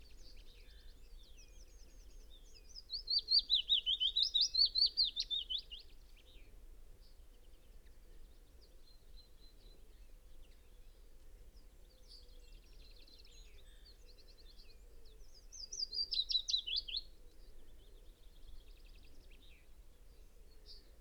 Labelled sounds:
Willow Warbler (Phylloscopus trochilus)
- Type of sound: song
- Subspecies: trochilus
- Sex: male
- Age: adult
- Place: Ryedale District, (near Weaverthorpe), North Yorkshire, England, United Kingdom
- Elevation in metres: 90
- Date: 2020-05-28 06:58